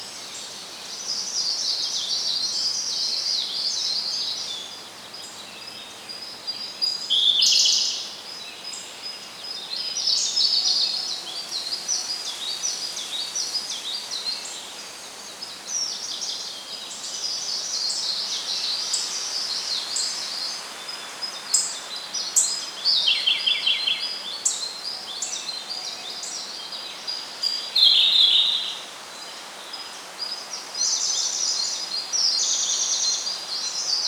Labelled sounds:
Hawfinch (Coccothraustes coccothraustes)
- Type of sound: call, flight call
- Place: Slyudyansky District, Buryatia, Russian Federation
- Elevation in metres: 500
- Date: 2019-06-20 05:00